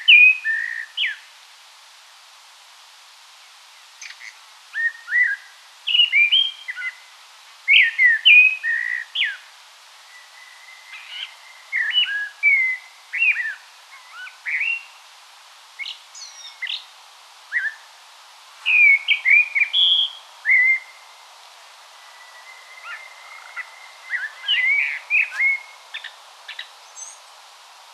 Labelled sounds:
Chinese Thrush (Turdus mupinensis)
- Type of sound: song